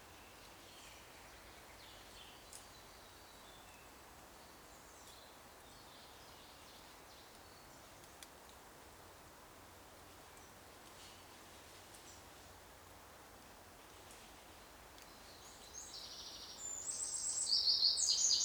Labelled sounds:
Eurasian Wren (Troglodytes troglodytes)
- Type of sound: song